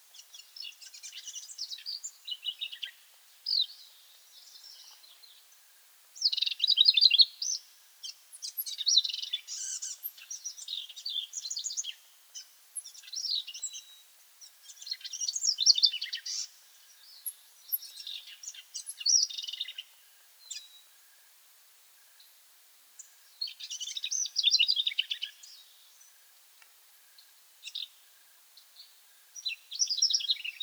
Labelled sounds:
House Wren (Troglodytes aedon)